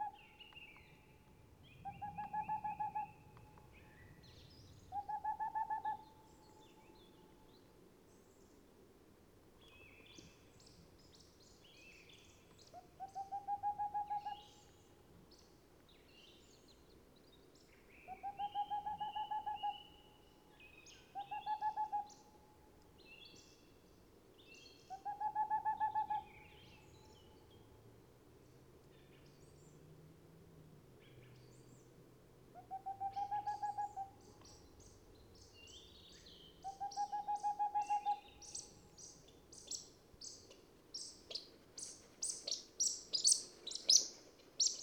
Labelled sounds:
Boreal Owl (Aegolius funereus)
- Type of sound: song